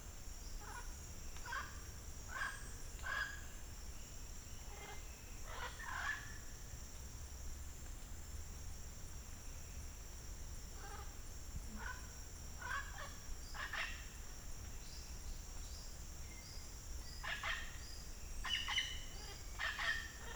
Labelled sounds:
Southern Mealy Amazon (Amazona farinosa)
- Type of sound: song